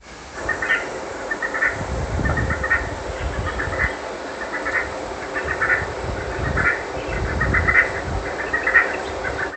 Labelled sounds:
Red Spurfowl (Galloperdix spadicea)
- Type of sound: call, song
- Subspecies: spadicea
- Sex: male
- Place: Chaukul, Sindhudurg, Maharashtra, India
- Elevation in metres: 800
- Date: 2016-06-19 9:00